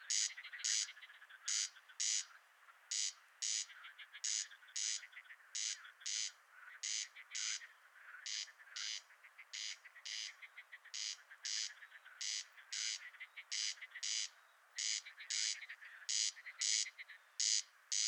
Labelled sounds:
Corn Crake (Crex crex)
- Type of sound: song